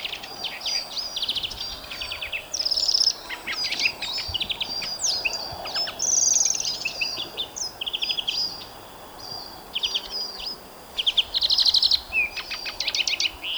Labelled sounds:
European Greenfinch (Chloris chloris)
- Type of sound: song